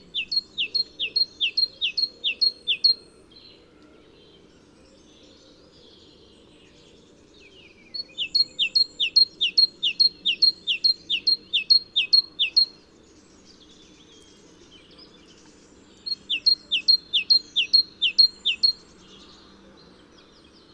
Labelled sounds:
Great Tit (Parus major)
- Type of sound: song